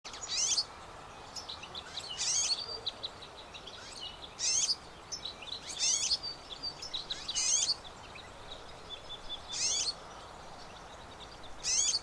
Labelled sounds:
European Serin (Serinus serinus)
- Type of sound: call
- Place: refugio de la serpiente, estepa, Sevilla, Andalucía, Spain
- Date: 2015-02-23
- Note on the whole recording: In a bird feeder. Mountains with forest of Pinus Alepensis with bush of Chamaerops Humilis, Timus Mastichina, Tymbra Capitata and another species. En un comedero de pájaros. Bosque montañoso de pino carrasco con matorral sobre todo de palmito, algo poco común, y también almoraduz, tomillo salsero y otras especies ligadas a sustrato calizo